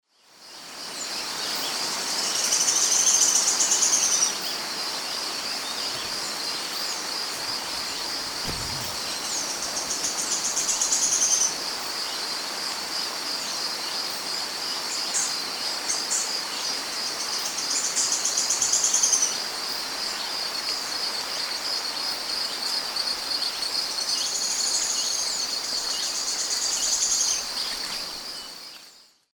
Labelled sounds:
Sharp-tailed Streamcreeper (Lochmias nematura)
- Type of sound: song
- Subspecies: sororius
- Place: Zamora-Chinchipe: Río Mayo, Ecuador
- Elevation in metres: 700